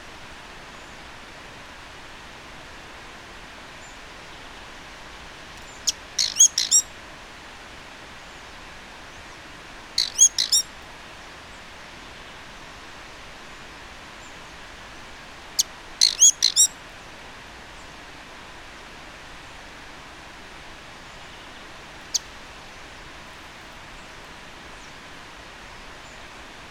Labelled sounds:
Crested Ant Tanager (Habia cristata)
- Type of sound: call